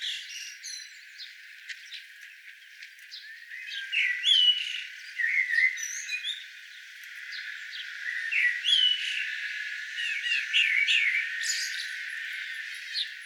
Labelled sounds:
Common Blackbird (Turdus merula)
- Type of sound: song